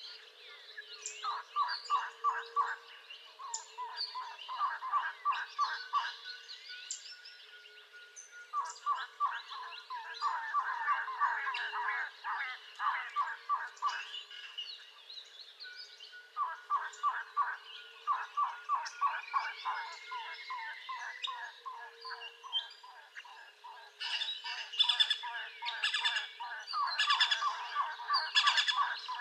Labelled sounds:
Elegant Trogon (Trogon elegans)
- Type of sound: song